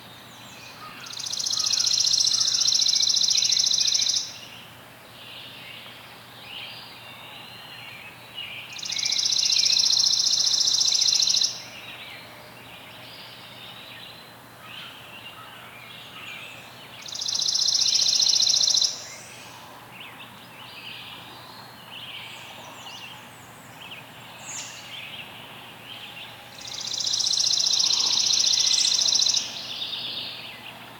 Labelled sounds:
Chipping Sparrow (Spizella passerina)
- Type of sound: song
- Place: Nerstrand Big Woods SP, Rice, Minnesota, United States
- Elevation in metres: 350
- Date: 2011-06-05 07:17